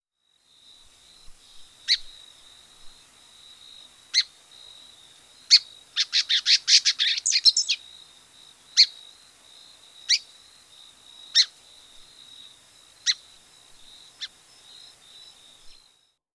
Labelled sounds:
Song Sparrow (Melospiza melodia)
- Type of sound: call
- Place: Proctor Valley Rd, San Diego County, California, United States
- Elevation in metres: 170
- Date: 2023-08-01 07:20
- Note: "chimps" & chatter